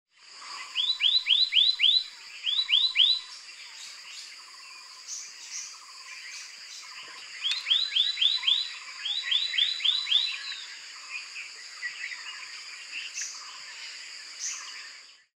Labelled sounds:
Black-naped Monarch (Hypothymis azurea)